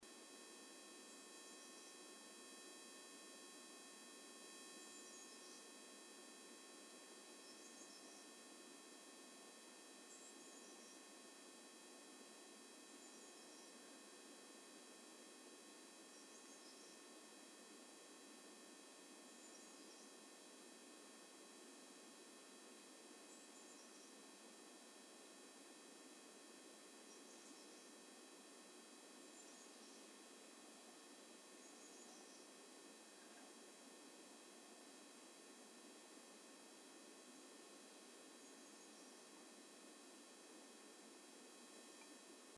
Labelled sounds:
Snowy-browed Flycatcher (Ficedula hyperythra)
- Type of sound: song
- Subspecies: pallidipectus
- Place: Bacan, nr Mount Sibela Peak, North Maluku, Indonesia
- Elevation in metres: 1630
- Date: 2014-09-14 07:34